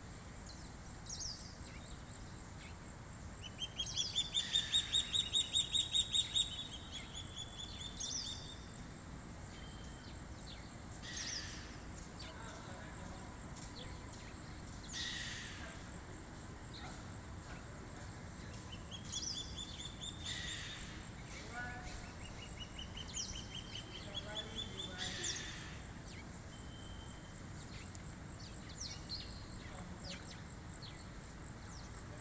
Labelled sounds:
Gabar Goshawk (Micronisus gabar)
- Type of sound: call